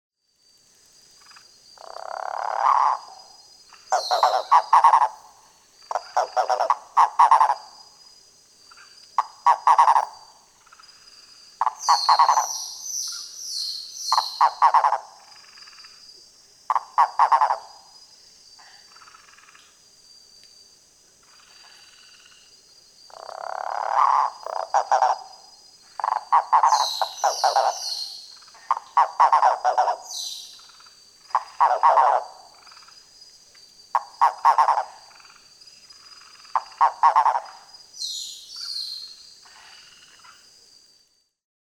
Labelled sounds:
Togian Boobook (Ninox burhani)
- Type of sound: song
- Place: Pulau Malenge - ridge above Sandy Bay, Sulawesi, Indonesia
- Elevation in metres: 120
- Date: 2019-12-23 19:00
- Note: Natural songs just after dusk from a pair of birds perched high in tall forest